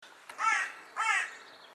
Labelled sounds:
Carrion Crow (Corvus corone)
- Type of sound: call
- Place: Heiligenberg (Heidelberg), Karlsruhe, Baden-Württemberg, Germany
- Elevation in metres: 440
- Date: 2019-07-08 05:11